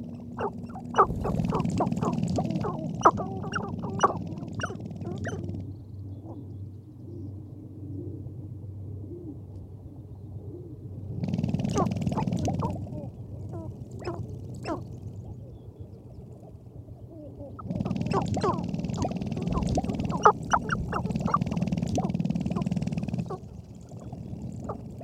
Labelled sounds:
Sharp-tailed Grouse (Tympanuchus phasianellus)
- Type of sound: song